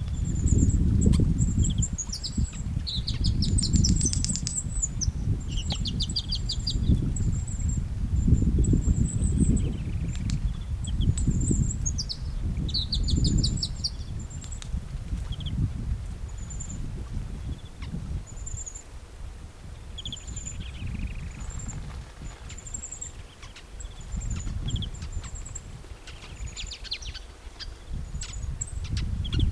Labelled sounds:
Slender-billed Finch (Xenospingus concolor)